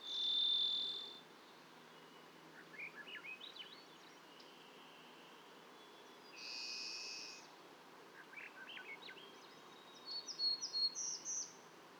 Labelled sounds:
Townsend's Warbler (Setophaga townsendi)
- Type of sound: song